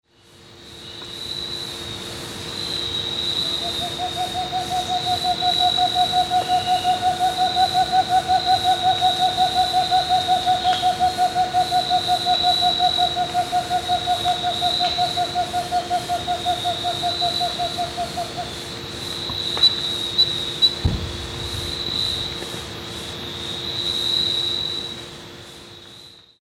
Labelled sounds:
Rufescent Screech Owl (Megascops ingens)
- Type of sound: song
- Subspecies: ingens
- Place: Morona-Santiago: w-slope Cord. de Cutucú, Ecuador
- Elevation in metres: 1400
- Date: 2002-08-24 5:45